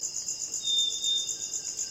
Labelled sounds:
Green Hylia (Hylia prasina)
- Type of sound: song
- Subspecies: prasina
- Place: Parc National du Banco, Ivory Coast
- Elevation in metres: 30
- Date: 2016-02-19 09:00